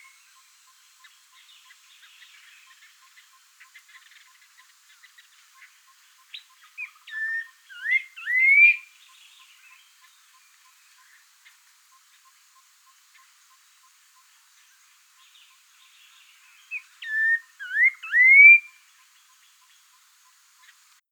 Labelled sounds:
Tanzanian Illadopsis (Illadopsis distans)